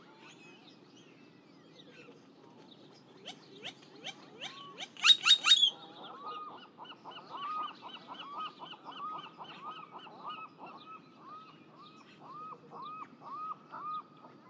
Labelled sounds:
Great-tailed Grackle (Quiscalus mexicanus)
- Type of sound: song